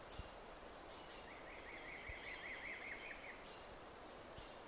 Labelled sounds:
Scarlet-rumped Cacique (Cacicus microrhynchus)
- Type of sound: song
- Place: TCU Research Station, Costa Rica
- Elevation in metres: 700
- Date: 2011-03-16 11:30
- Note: primary forest, unseen, call came from very high in the canopy, somewhat faint